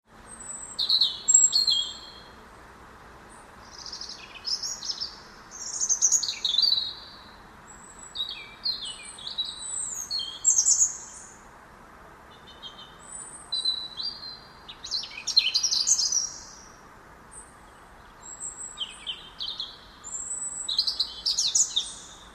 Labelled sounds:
European Robin (Erithacus rubecula)
- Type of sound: song
- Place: Sete Fontes, São Victor (near Braga) Braga, Portugal
- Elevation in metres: 220
- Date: 2019-05-16 10:28